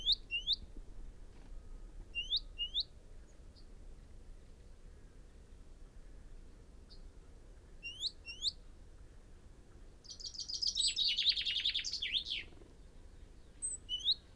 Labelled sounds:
Great Tit (Parus major)
- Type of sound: call
- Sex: male
- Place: Ryedale District (near Helperthorpe), North Yorkshire, England, United Kingdom
- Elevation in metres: 80
- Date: 2014-04-30 06:57